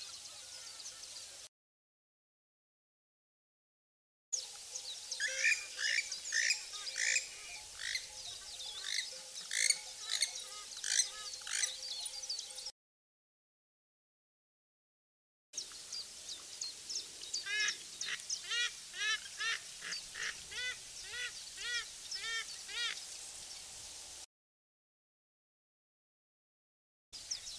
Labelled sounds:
Western Swamphen (Porphyrio porphyrio)
- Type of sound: call